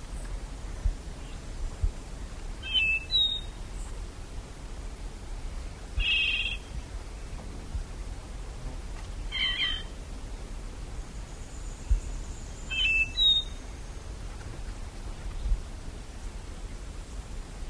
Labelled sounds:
Plumbeous Tyrant (Knipolegus cabanisi)
- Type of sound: song